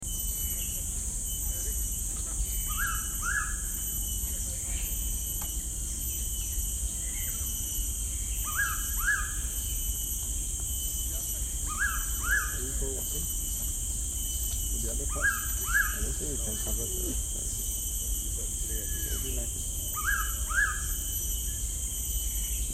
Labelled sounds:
Mangrove Pitta (Pitta megarhyncha)
- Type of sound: call
- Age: adult
- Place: Pasir Ris Park, Singapore
- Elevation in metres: 10
- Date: 2021-05-03 09:30